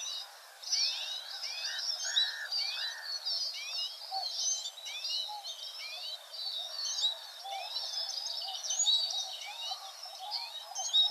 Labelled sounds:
Eurasian Siskin (Spinus spinus)